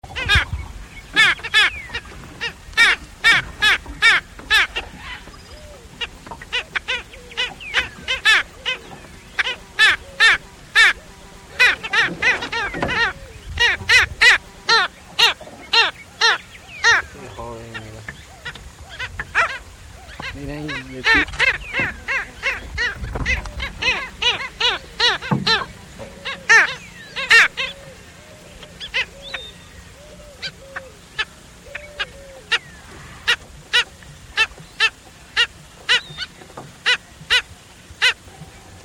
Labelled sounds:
Black Skimmer (Rynchops niger)
- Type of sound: call
- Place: Flor d'Oro, Noel Kempff Mercado NP, Santa Cruz, Bolivia
- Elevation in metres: 200
- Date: 2001-10-06 10:00
- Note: Two adults and an immature on and above a sand bar in the river. Calls both in flight and while perched. Some camera shutter sounds were edited out. Recorded from a boat on the Río Itenez (aka Rio Guapore in Brazil). Recording shorteend for the web